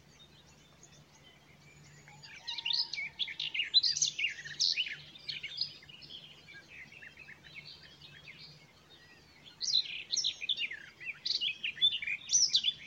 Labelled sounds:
Garden Warbler (Sylvia borin)
- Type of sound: song